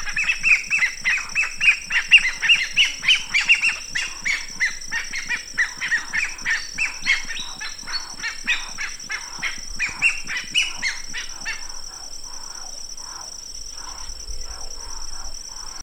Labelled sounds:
Woodford's Rail (Hypotaenidia woodfordi)
- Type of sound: song